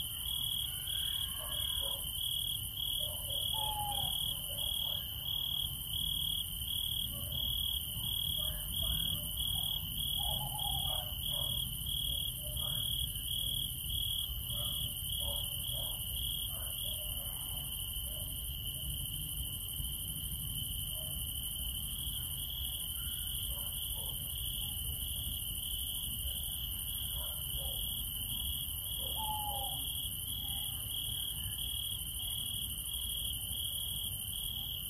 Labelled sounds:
Tawny Owl (Strix aluco)
- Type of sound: song